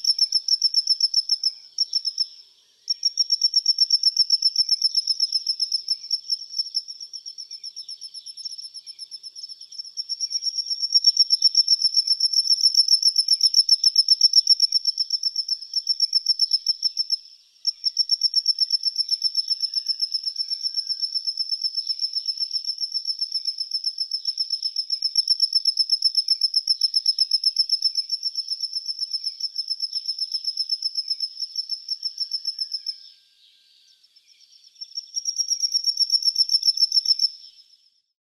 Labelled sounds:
Pennant-winged Nightjar (Caprimulgus vexillarius)
- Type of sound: song